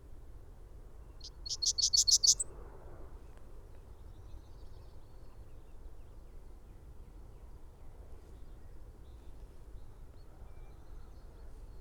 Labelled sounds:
Yellowhammer (Emberiza citrinella)
- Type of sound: song